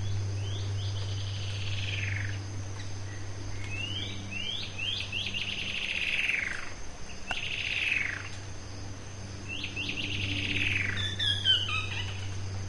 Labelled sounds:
Bluish-slate Antshrike (Thamnomanes schistogynus)
- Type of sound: song